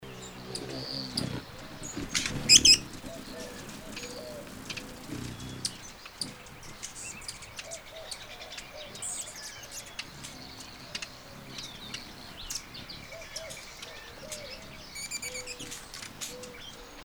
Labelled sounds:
Rivoli's Hummingbird (Eugenes fulgens)
- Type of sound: call
- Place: Portal, Arizona, United States
- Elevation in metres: 1400
- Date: 2013-04-18 07:16
- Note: interaction calls (two types) at 0:02 and 0:14.7 ; some regular calls in between